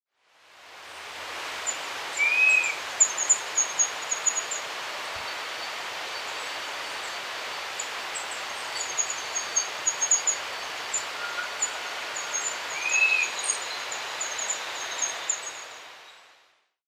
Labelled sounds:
Dusky-capped Flycatcher (Myiarchus tuberculifer)
- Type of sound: call
- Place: El Eden del Combeima, Ibagué, Tolima, Colombia
- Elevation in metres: 1600
- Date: 2022-11-05 11:06